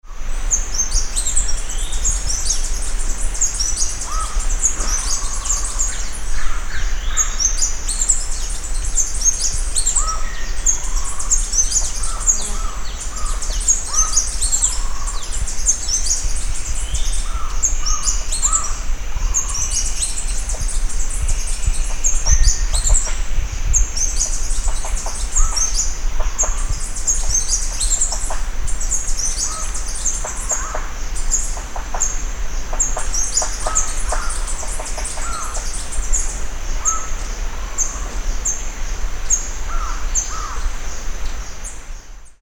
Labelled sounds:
Pearly-breasted Conebill (Conirostrum margaritae)
- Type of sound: Song
- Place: Ceiba Tops, Loreto, Peru
- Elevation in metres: 100
- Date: 2008-12-25 7:30